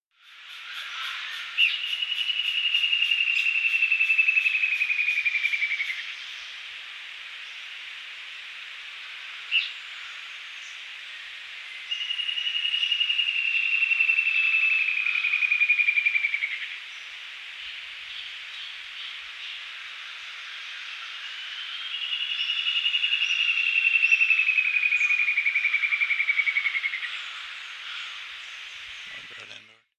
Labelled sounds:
White-browed Antbird (Myrmoborus leucophrys)
- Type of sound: call, song
- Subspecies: leucophrys
- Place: Villa Rica Coffee plantations, Pasco, Peru
- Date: 2008-08-02 07:15
- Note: ID certainty 100%. (Archiv. tape 535 side A track 146 seq. A)